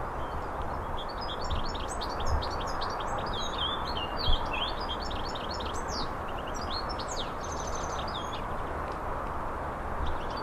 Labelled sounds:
European Goldfinch (Carduelis carduelis)